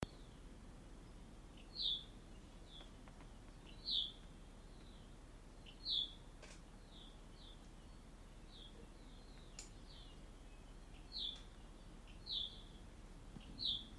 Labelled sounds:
Apapane (Himatione sanguinea)
- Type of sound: call
- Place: Alaka'i Swamp trail, Kaua'i, Hawaii, United States
- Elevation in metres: 1100
- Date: 2015-01-09 15:00